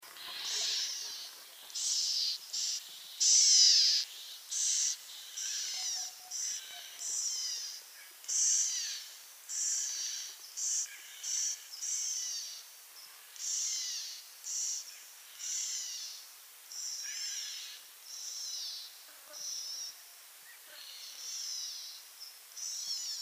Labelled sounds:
California Gnatcatcher (Polioptila californica)
- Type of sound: call
- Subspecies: margaritae
- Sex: female, male
- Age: adult
- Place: Arroyo La Bocana, Ensenada, Baja California, Mexico
- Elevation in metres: 300
- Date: 2021-04-20 09:36
- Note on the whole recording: very quiet calling from a pair 1-2 m up in mesquites, apparently the female doing most of the calling, but it was hard to tell, so quiet was the calling; interval shortened at 1:07, after which the male calling, at least at the start, still very quiet calling (picked up nicely by the microphone); P. c. margaritae (for IOC purposes), alternative of some authors P. c. pontilis